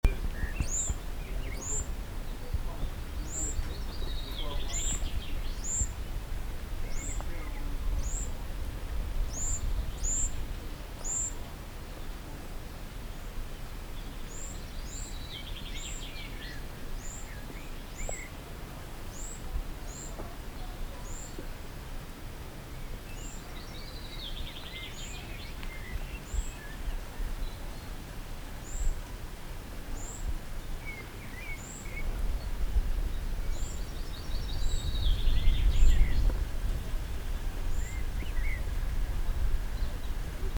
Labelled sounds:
Madeira Firecrest (Regulus madeirensis)
- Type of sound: song
- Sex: male
- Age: adult
- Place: Lombo Do Doutor, Madeira, Portugal
- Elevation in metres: 950
- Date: 2022-04-13 14:15
- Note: habitat forest recording device: Sony PCM A10 no filtering